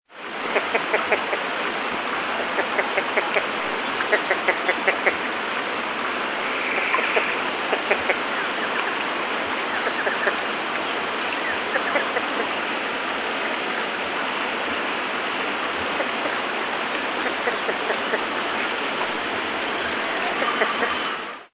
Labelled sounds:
Azure Gallinule (Porphyrio flavirostris)
- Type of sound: song
- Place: Estancia Caparu-Lagunitas, Santa Cruz, Bolivia
- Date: 2006-11-02